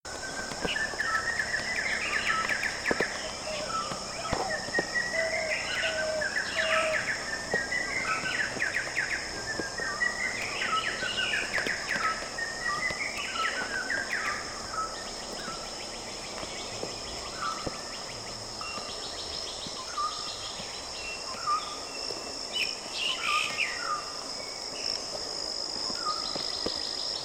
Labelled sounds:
Sri Lanka Spurfowl (Galloperdix bicalcarata)
- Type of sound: call
- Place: Sinharaja Rainforest, Sri Lanka
- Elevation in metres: 460
- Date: 2017-03-23 07:30